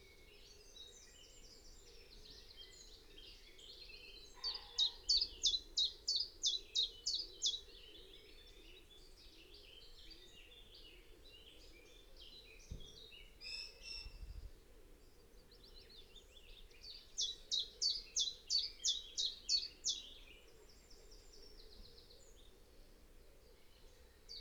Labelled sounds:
Common Chiffchaff (Phylloscopus collybita)
- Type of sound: song